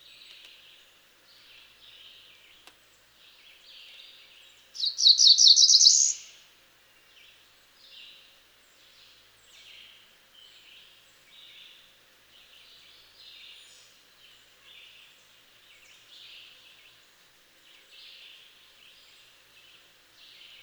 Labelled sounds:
Cerulean Warbler (Setophaga cerulea)
- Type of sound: song